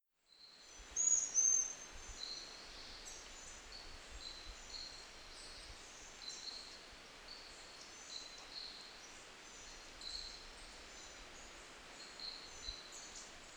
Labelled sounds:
White-tailed Tyrannulet (Mecocerculus poecilocercus)
- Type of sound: call, song
- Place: El Silencio-El Rancho, Cañón del Combeima, Ibagué, Tolima, Colombia
- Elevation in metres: 2600
- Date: 2016-03-19 08:02